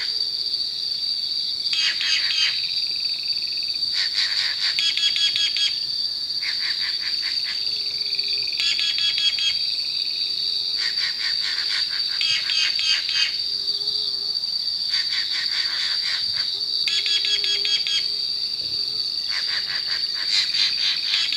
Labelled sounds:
Inca Jay (Cyanocorax yncas)
- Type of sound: call